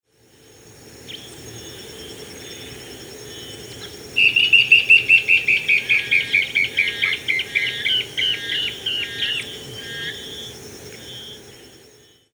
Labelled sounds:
Pacific Hornero (Furnarius cinnamomeus)
- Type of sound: song
- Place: Santo Domingo: 'Tinalandia', Ecuador
- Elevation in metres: 850
- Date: 1995-08-26 18:30